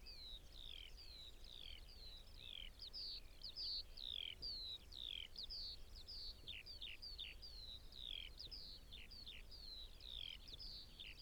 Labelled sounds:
Eurasian Skylark (Alauda arvensis)
- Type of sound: song